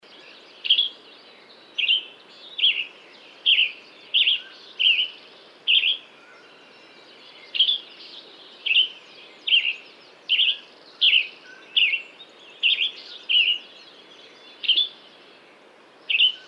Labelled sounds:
Western Tanager (Piranga ludoviciana)
- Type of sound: song
- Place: Granite Springs Rd, meadow below road, El Dorado County, California, United States
- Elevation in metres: 1700
- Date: 2019-06-24 05:17